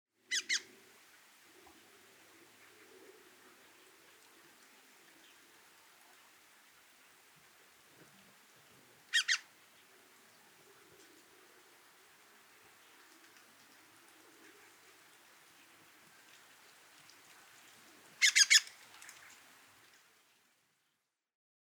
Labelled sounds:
Naumann's Thrush (Turdus naumanni)
- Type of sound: call, flight call
- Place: Taishitun, Beijing, Beijing Shi, China
- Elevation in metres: 170
- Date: 2020-03-21 14:00